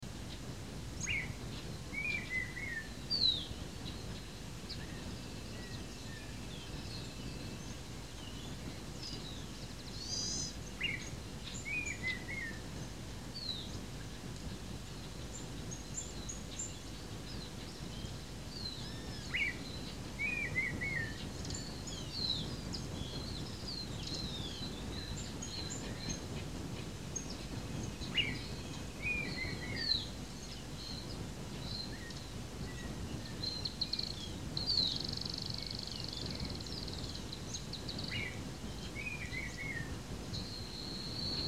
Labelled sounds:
Red-winged Tinamou (Rhynchotus rufescens)
- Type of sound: song
- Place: Estancia La Salamandra (Bajos Submeridionales), Santa Fe, Argentina
- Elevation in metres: 60
- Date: 2006-07-25 08:00